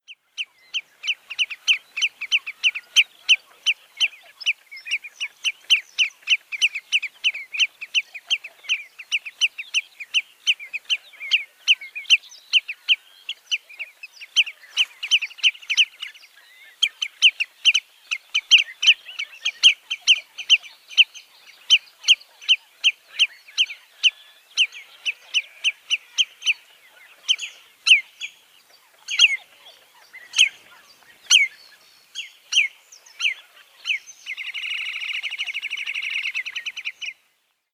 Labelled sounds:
Marsh Sandpiper (Tringa stagnatilis)
- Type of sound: call
- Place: Zhanteke lake, Aqmola province, Kazakhstan
- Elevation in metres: 340
- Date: 2013-05-04 06:00